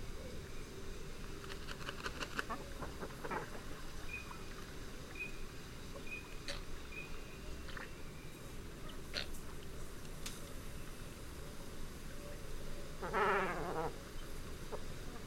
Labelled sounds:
Great Cormorant (Phalacrocorax carbo)
- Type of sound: call